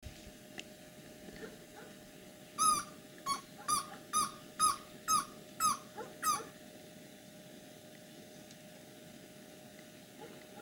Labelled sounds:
Pale-billed Antpitta (Grallaria carrikeri)
- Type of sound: song
- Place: Rio Chido Trail, San Lorenzo, Peru
- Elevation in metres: 3000
- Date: 2016-11-10 15:30